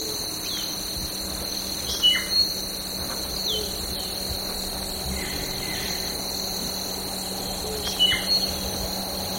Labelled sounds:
White-bellied Thicket Fantail (Rhipidura leucothorax)
- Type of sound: song
- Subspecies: leucothorax
- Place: Mile 21, Freeport, Papua, Indonesia
- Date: 2002-04-21 06:10